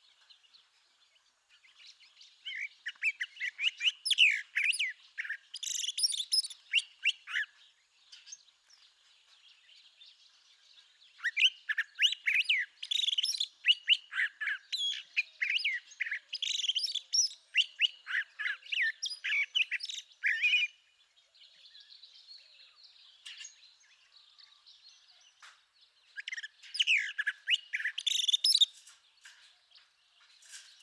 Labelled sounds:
Curve-billed Thrasher (Toxostoma curvirostre)
- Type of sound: song